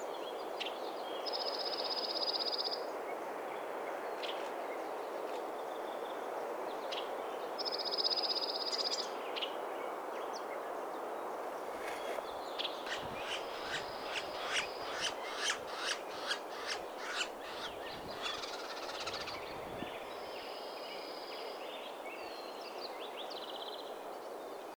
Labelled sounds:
Red-breasted Sapsucker (Sphyrapicus ruber)